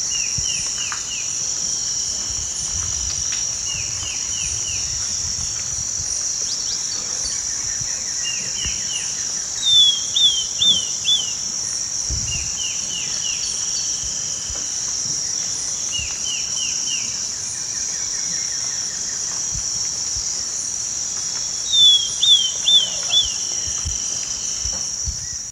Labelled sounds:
Chestnut-crowned Becard (Pachyramphus castaneus)
- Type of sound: song